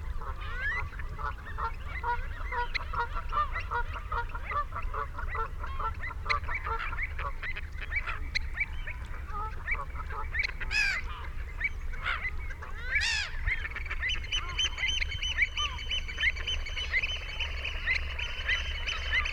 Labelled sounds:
Pied Avocet (Recurvirostra avosetta)
- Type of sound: call